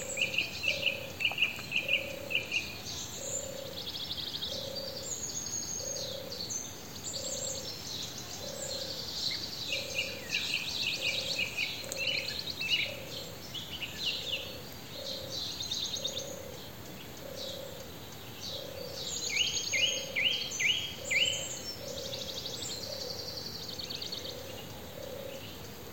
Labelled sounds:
Song Thrush (Turdus philomelos)
- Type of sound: song